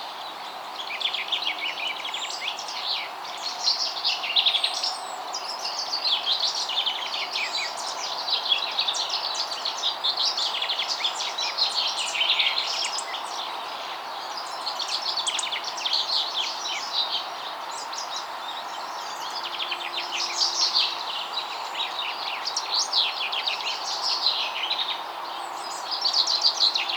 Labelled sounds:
Common Chaffinch (Fringilla coelebs)